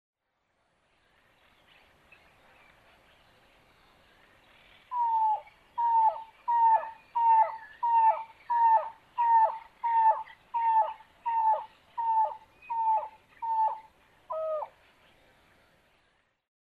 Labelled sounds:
Ash-colored Cuckoo (Coccycua cinerea)
- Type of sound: Song
- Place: Reserva Otamendi, Campana, Buenos Aires, Argentina
- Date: 2001-11-24